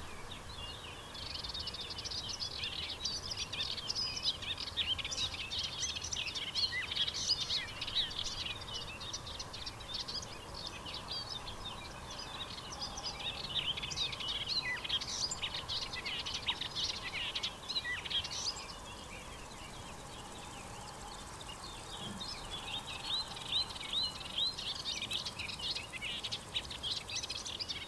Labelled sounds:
Melodious Warbler (Hippolais polyglotta)
- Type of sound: song